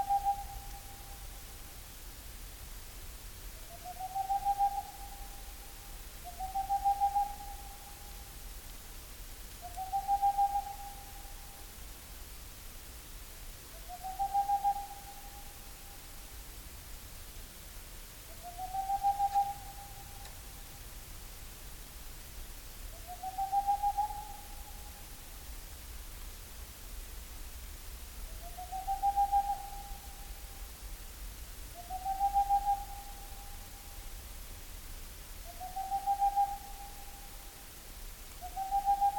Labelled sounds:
Boreal Owl (Aegolius funereus)
- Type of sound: song